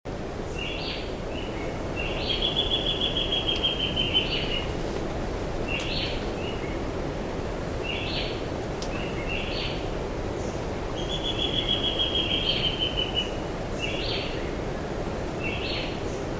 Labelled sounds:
Western Fire-eye (Pyriglena maura)
- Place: PNN Cueva de los Guácharos, Colombia
- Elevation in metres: 1810
- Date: 2001-01-11